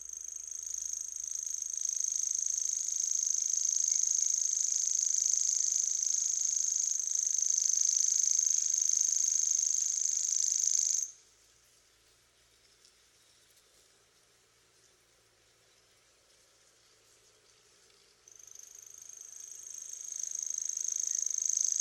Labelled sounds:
Common Grasshopper Warbler (Locustella naevia)
- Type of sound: song